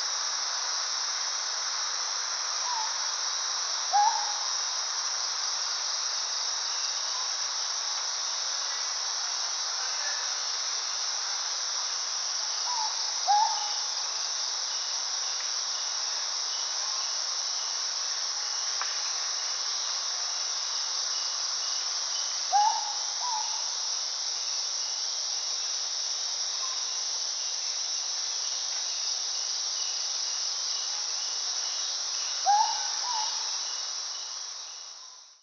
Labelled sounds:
Sunda Scops Owl (Otus lempiji)
- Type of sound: song